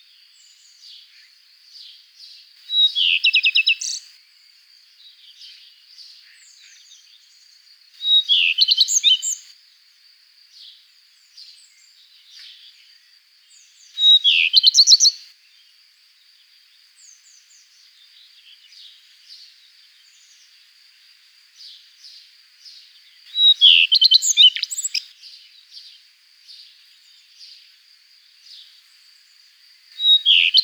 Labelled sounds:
Common Redstart (Phoenicurus phoenicurus)
- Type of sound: song
- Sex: male
- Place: Fratte, Florence, Tuscany, Italy
- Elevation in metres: 800
- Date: 2011-06-15 11:30